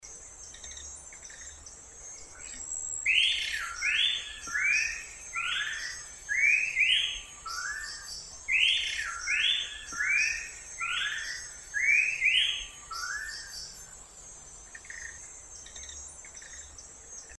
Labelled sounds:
Orange-backed Troupial (Icterus croconotus)
- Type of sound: song
- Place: Vereda Santa Rita, Piamonte, Cauca, Colombia
- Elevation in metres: 300
- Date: 2020-07-31 09:00